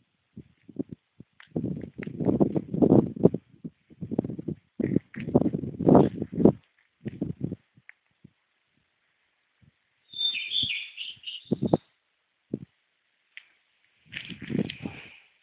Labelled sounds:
Common Redstart (Phoenicurus phoenicurus)
- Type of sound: song